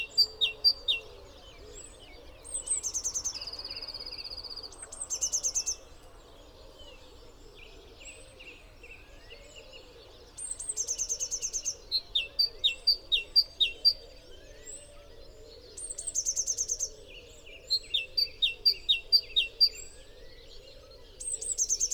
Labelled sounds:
Eurasian Blue Tit (Cyanistes caeruleus)
- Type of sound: call, song
- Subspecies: obscurus
- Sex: male
- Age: adult
- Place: Ryedale District, (near Helperthorpe), North Yorkshire, England, United Kingdom
- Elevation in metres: 80
- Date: 2021-02-21 07:13
- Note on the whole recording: Blue tit call ... song ... dpa 4060s clipped to twigs to Zoom H5 ... taken from extended recording ... background noise